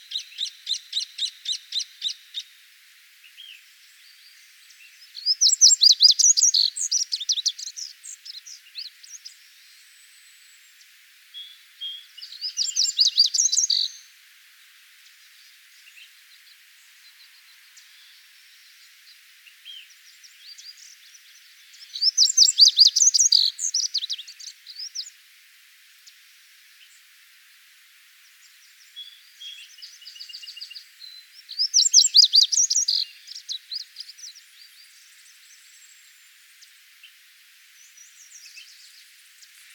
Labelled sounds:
Lazuli Bunting (Passerina amoena)
- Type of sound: song